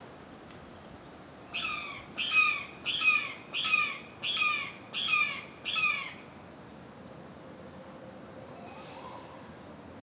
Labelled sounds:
Brown Jay (Psilorhinus morio)
- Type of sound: call
- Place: Turrialba, Turrialba, Provincia de Cartago, Costa Rica
- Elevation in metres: 650
- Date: 2018-02-28 15:30
- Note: HPF 150Hz for wind in trees/traffic